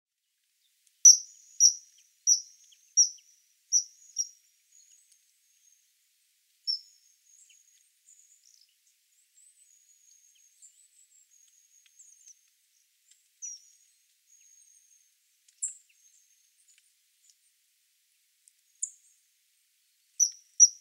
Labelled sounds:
Common Kingfisher (Alcedo atthis)
- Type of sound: call
- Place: Lümanda vald, Saaremaa, Estonia
- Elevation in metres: 0
- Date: 2017-09-30 08:35